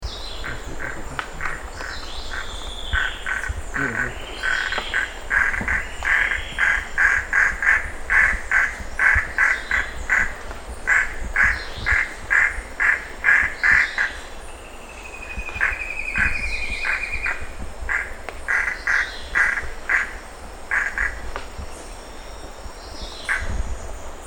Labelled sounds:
Orange-fronted Barbet (Capito squamatus)
- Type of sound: call
- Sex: female, male
- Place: Pichincha, Ecuador
- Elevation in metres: 170
- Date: 2014-07-02 09:30